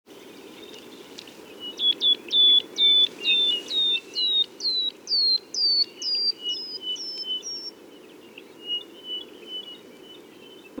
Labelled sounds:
Eastern Ground Parrot (Pezoporus wallicus)
- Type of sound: song
- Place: Strahan, Tas, Australia
- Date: 2012-01-06 05:05